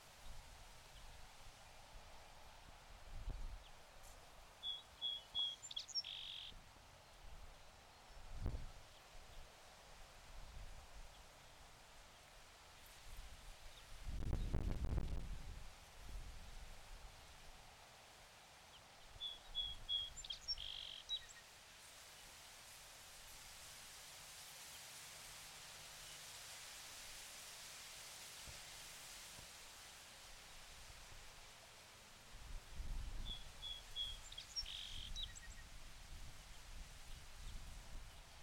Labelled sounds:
Song Sparrow (Melospiza melodia)
- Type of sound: song